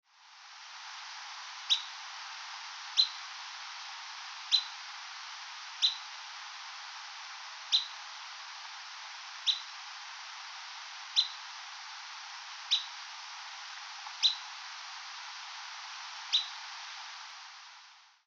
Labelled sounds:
Hammond's Flycatcher (Empidonax hammondii)
- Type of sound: call
- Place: Cranberry Marsh, Valemount, British Columbia, Canada
- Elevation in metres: 800
- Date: 2014-06-06 17:30